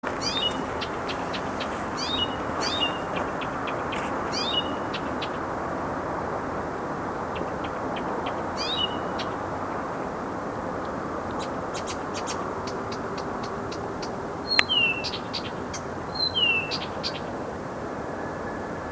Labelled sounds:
Blyth's Reed Warbler (Acrocephalus dumetorum)
- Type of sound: song
- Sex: male
- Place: Cheboksary, gorod Cheboksary, Республика Чувашская - Чувашия, Russian Federation
- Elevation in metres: 190
- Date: 2014-06-03 22:30